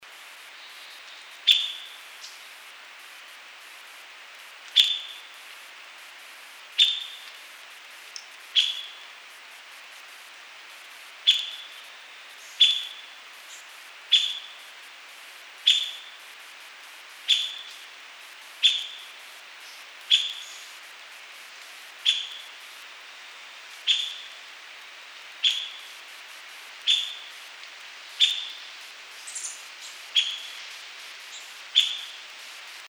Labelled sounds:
White-spotted Woodpecker (Veniliornis spilogaster)
- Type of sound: call
- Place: Intervales State Park. Carmo road, Brazil
- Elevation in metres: 900
- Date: 2001-05-14 11:45